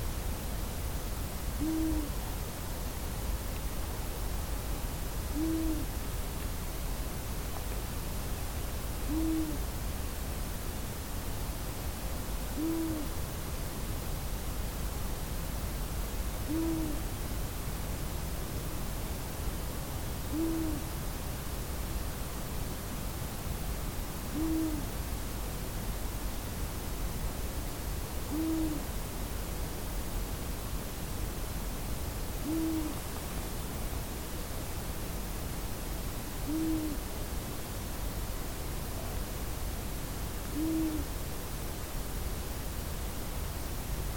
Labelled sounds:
Long-eared Owl (Asio otus)
- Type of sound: song